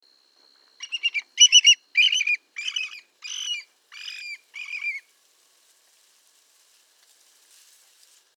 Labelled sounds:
Willet (Tringa semipalmata)
- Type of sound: call
- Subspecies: inornata
- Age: juvenile
- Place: Whitewater Draw WA, near McNeal, Cochise Co, Arizona, United States
- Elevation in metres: 1200
- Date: 2022-09-05 17:10
- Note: juvenile calling in flight after being flushed; scarce migrant here in fall